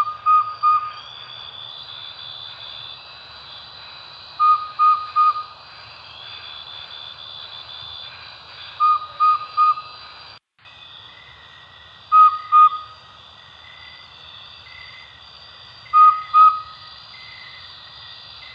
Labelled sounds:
East Brazilian Pygmy Owl (Glaucidium minutissimum)
- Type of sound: song